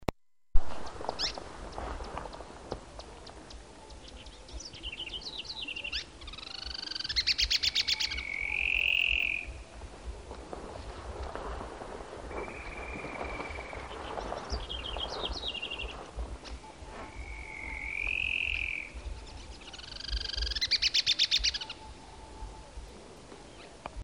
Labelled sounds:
Royal Cinclodes (Cinclodes aricomae)
- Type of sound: call, song
- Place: Laguna Queuñacocha, above Huilloc, Peru
- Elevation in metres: 4235
- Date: 2003-12-16 10:00
- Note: This species can now be easily seen at Abra Malaga, Mantanay, Laguna Queuñacocha and Yanacocha (all Cordillera Vilcanota) without playback